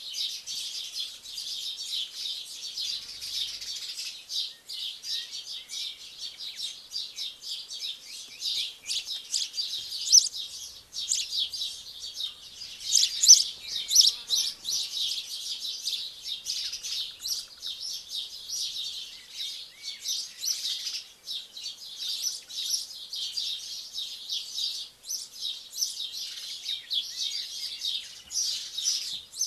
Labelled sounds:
House Sparrow (Passer domesticus)